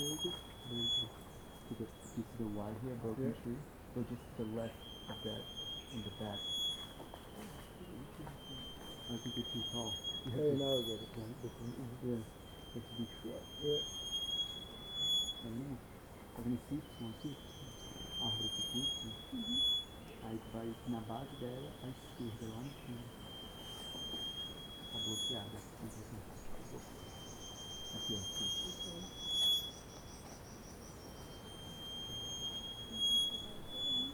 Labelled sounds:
Black-and-gold Cotinga (Lipaugus ater)
- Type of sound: song